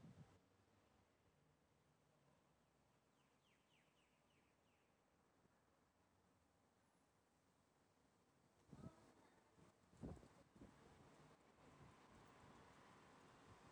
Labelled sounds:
Common Myna (Acridotheres tristis)
- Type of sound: song